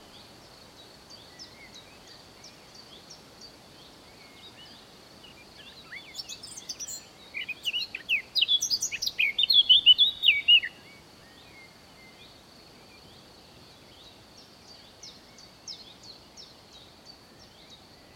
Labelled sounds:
Eurasian Blackcap (Sylvia atricapilla)
- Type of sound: song